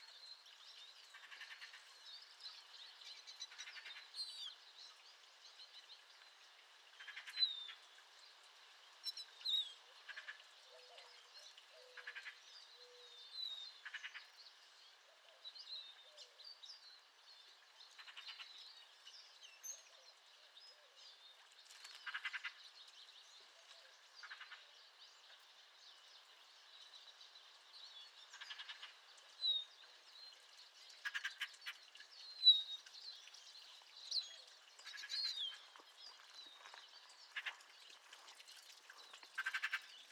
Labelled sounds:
Curve-billed Thrasher (Toxostoma curvirostre)
- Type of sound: begging call